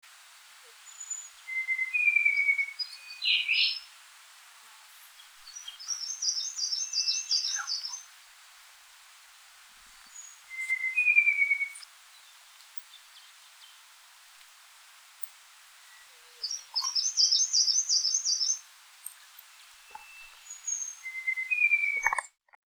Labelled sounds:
Brown-chested Jungle Flycatcher (Cyornis brunneatus)
- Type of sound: song
- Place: Xianning Shi, Hubei Sheng, China
- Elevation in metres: 700
- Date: 2017-06-02 07:30
- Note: Hidden in the lower part of dense woods. File edited. Song intervals were shortened